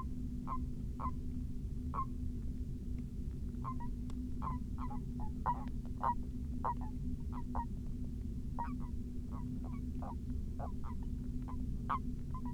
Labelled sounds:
Common Toad (Bufo bufo)
- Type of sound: advertisement call